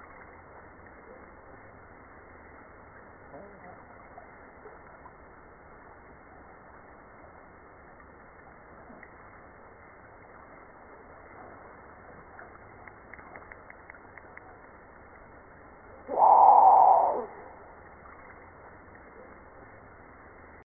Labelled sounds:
Great Potoo (Nyctibius grandis)
- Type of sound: song